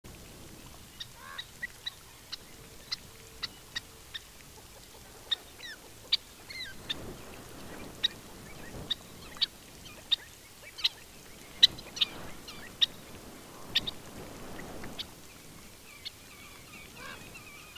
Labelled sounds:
Little Tern (Sternula albifrons)
- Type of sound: flight call
- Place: salinas de bonanza, sanlúcar de barrameda, cádiz, andalucía, Spain
- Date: 2016-06-18